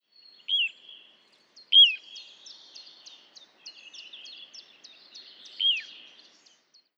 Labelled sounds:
Little Ringed Plover (Charadrius dubius)
- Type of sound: alarm call
- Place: Obbola, Umeå, Västerbottens län, Sweden
- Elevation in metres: 10
- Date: 2022-06-21 06:00